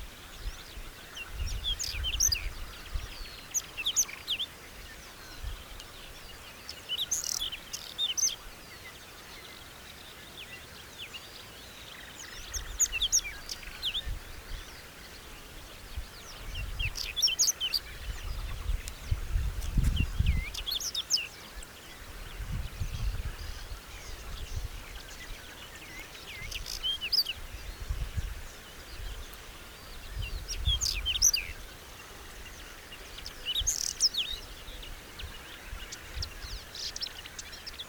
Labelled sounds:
Whinchat (Saxicola rubetra)
- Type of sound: song